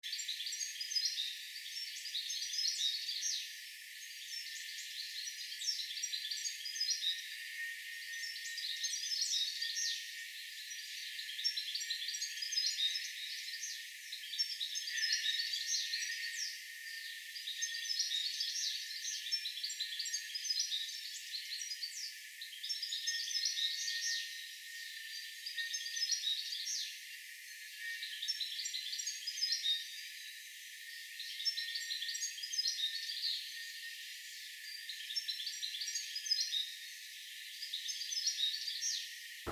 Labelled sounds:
European Goldfinch (Carduelis carduelis)
- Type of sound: song
- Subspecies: balcanica
- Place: Kiten, Primorsko, Burgas, Bulgaria
- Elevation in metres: 10
- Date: 2016-07-10 09:00